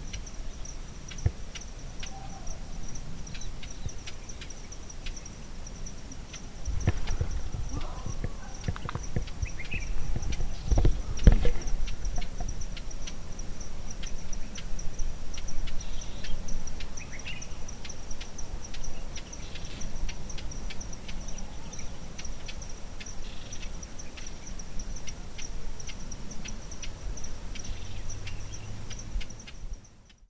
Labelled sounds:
Lesser Whitethroat (Curruca curruca)
- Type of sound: alarm call